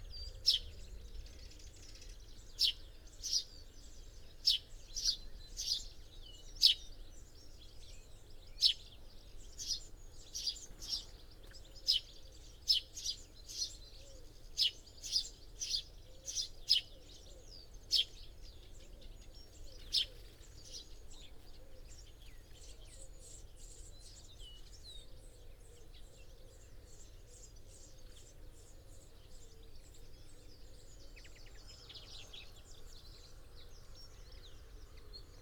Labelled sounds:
Eurasian Tree Sparrow (Passer montanus)
- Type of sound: call